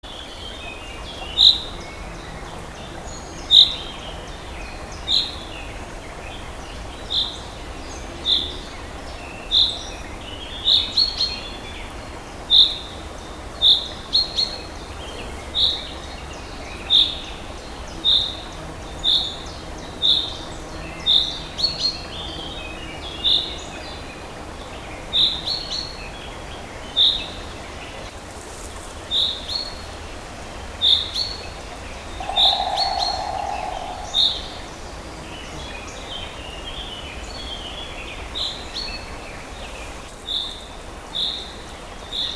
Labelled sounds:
Common Chaffinch (Fringilla coelebs)
- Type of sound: call
- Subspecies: coelebs
- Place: Cheboksary, Cheboksarskiy rayon, Chuvashia Republic, Russian Federation
- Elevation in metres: 70
- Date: 2014-05-31 12:00